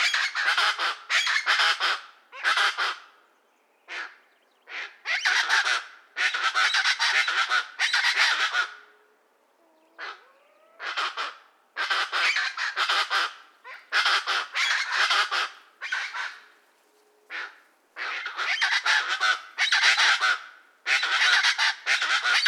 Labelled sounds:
Chaco Chachalaca (Ortalis canicollis)